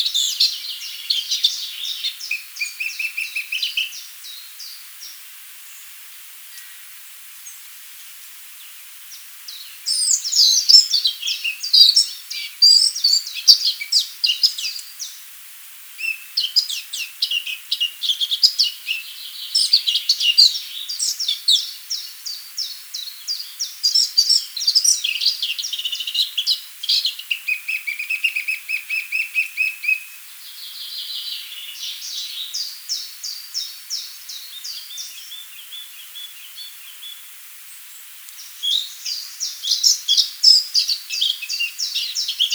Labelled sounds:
Eurasian Blackcap (Sylvia atricapilla)